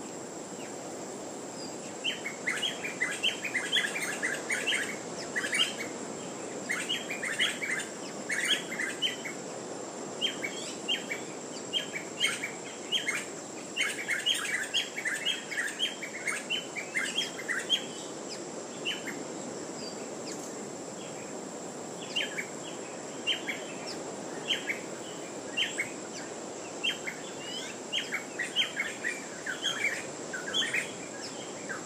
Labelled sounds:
Polynesian Wattled Honeyeater (Foulehaio carunculatus)